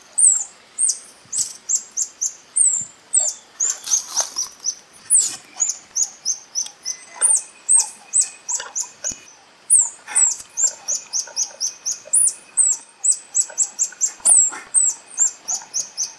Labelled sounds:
Reddish Hermit (Phaethornis ruber)
- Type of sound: song
- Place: Silvânia, Goiás, Floresta Nacional de Silvânia., Brazil
- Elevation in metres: 950
- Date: 2019-02-02 7:22